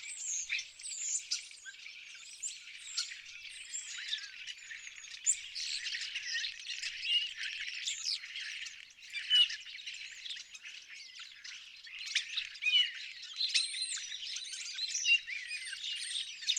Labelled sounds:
Common Starling (Sturnus vulgaris)